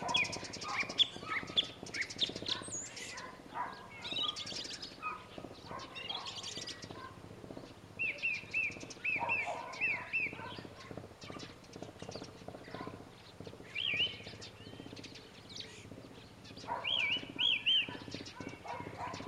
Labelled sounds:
Song Thrush (Turdus philomelos)
- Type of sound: song